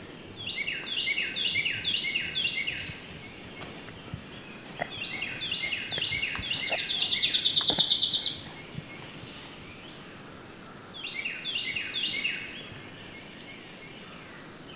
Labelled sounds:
Pine Warbler (Setophaga pinus)
- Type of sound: song